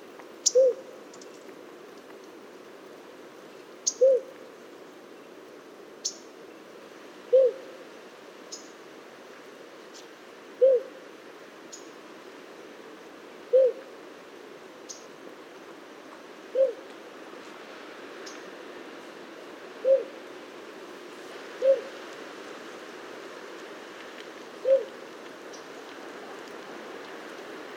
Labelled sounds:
Russet-crowned Motmot (Momotus mexicanus)
- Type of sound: call